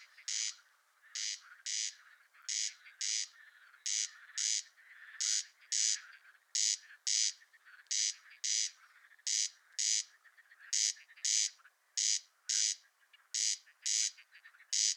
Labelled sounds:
Corn Crake (Crex crex)
- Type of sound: song